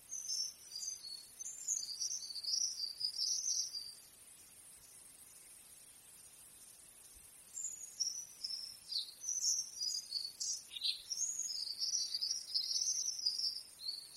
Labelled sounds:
Rufous-browed Flycatcher (Anthipes solitaris)
- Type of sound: call, song
- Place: Tapan Road, West Sumatra, Sumatra, Indonesia
- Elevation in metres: 1100
- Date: 2015-03-02 08:30